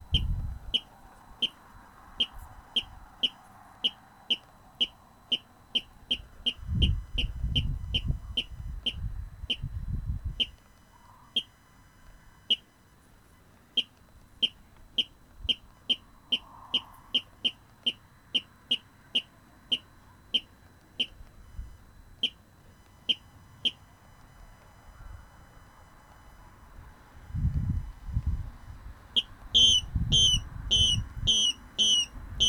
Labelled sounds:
Water Rail (Rallus aquaticus)
- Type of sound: call
- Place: Sundet, Faaborg-Midtfyn Municipality, Region of Southern Denmark, Denmark
- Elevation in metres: 0
- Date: 2021-05-23 22:30